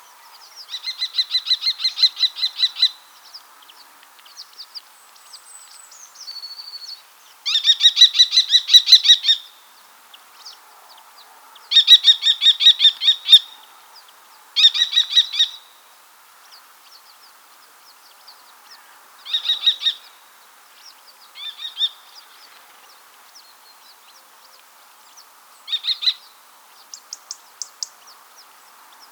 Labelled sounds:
Common Kestrel (Falco tinnunculus)
- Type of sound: call, various calls
- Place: Davron, Yvelines, Île-de-France, France
- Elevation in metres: 110
- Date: 2021-09-01 09:00